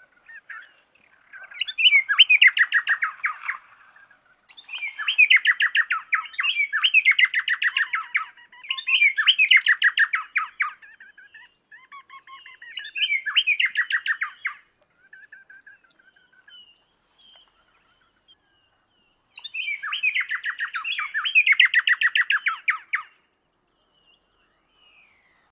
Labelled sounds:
Abyssinian Catbird (Sylvia galinieri)
- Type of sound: song